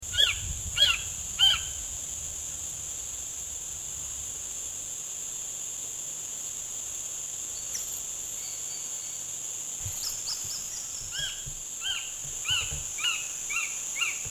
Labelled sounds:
Yellow-spotted Honeyeater (Meliphaga notata)
- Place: Bingil Bay, Queensland, Australia
- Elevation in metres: 30
- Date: 2021-04-04 07:00
- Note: A bird calling from gardens in the early morning